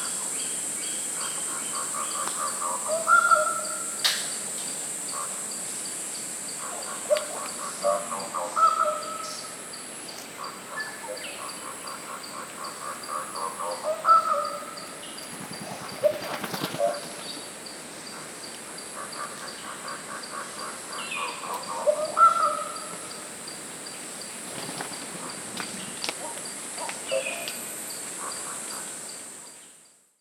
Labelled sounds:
Black Butcherbird (Melloria quoyi)
- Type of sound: call